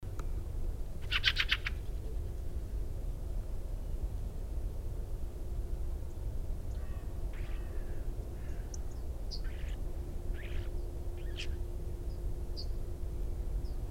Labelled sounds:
Fieldfare (Turdus pilaris)
- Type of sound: call, flight call
- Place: Ryedale District, (near West Heslerton), North Yorkshire, England, United Kingdom
- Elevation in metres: 160
- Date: 2020-01-24 8:55